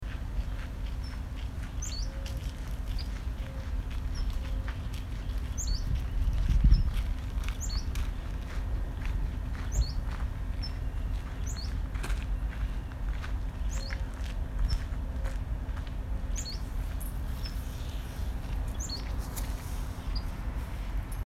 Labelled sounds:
Pacific-slope Flycatcher (Empidonax difficilis)
- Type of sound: song
- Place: Bond Park (near Los Angeles), Los Angeles County, California, United States
- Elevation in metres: 120
- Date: 2022-04-07 18:00